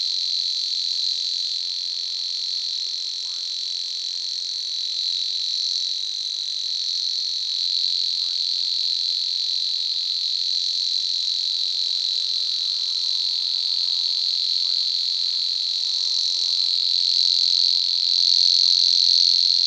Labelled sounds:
Savi's Warbler (Locustella luscinioides)
- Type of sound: song